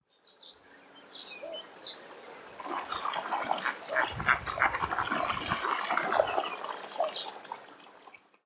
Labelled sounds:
African Black Duck (Anas sparsa)
- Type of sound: alarm call
- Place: Klerksdorp, Southern DC, North West, South Africa
- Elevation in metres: 1300
- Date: 2019-09-21 07:00
- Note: Short call of birds taking flight